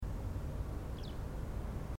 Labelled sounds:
Eurasian Skylark (Alauda arvensis)
- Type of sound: nocturnal flight call
- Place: Bremerhaven, Bremen, Germany
- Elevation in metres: 10
- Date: 2021-03-15 04:00